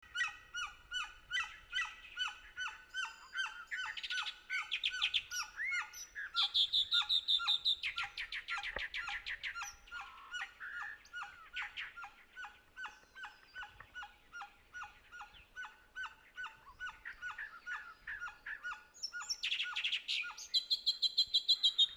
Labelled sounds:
White-winged Guan (Penelope albipennis)
- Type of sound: song
- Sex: male
- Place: Quebrada Limon, Lambayeque, Peru
- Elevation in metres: 280
- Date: 2012-11-23 07:30
- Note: Natural, unsolicited call of male. Group of about 6 birds present